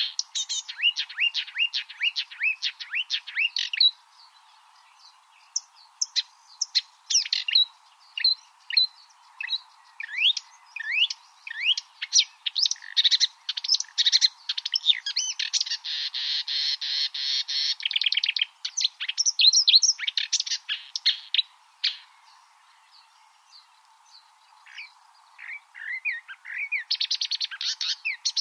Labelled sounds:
Marsh Warbler (Acrocephalus palustris)
- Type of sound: song